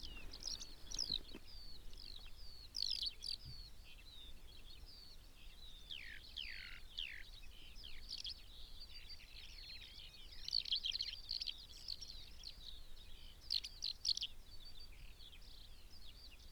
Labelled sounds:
Eurasian Skylark (Alauda arvensis)
- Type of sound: call, flight call
- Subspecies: arvensis
- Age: adult
- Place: Ryedale District (near West Lutton), North Yorkshire, England, United Kingdom
- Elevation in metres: 110
- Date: 2021-06-19 07:11
- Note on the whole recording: Skylark song ... dpa 4060s in parabolic to MixPre3 ... not edited ... background noise ... three birds interacting